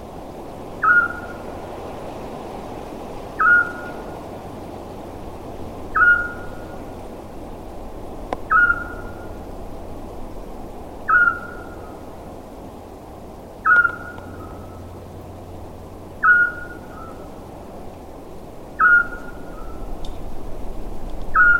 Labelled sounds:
Eurasian Scops Owl (Otus scops)
- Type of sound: song